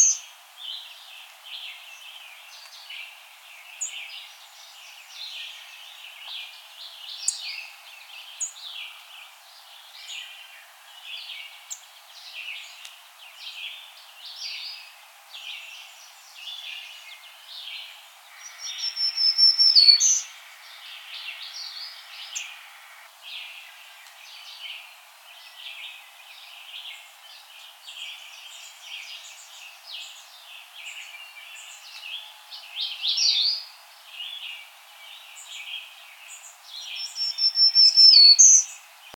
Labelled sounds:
Black-throated Green Warbler (Setophaga virens)
- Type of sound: song